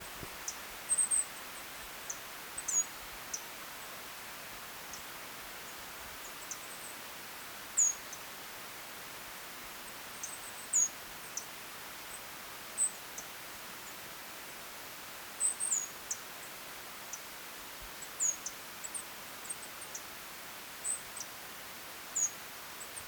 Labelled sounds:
Yellow-eyed Junco (Junco phaeonotus)
- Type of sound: call
- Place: Chiricahua Mountains, Cochise County, Arizona, United States
- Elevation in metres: 2000
- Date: 2018-02-25 16:10